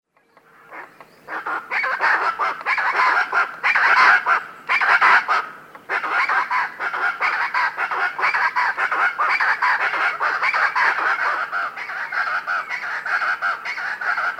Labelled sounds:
Chaco Chachalaca (Ortalis canicollis)
- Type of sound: song
- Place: Campo Maria, Hayes, Paraguay
- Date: 2000-11-19